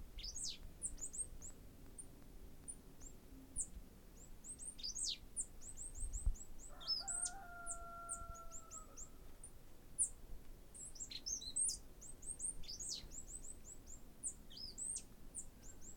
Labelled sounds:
Grey-browed Brushfinch (Arremon assimilis)